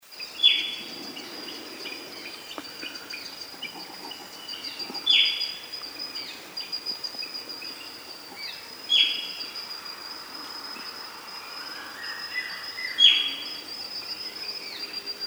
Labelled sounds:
Rufous-capped Antthrush (Formicarius colma)
- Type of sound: call
- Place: Reserva Biológica de Sooretama, ES, Brazil
- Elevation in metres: 60
- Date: 1999-04-27 06:00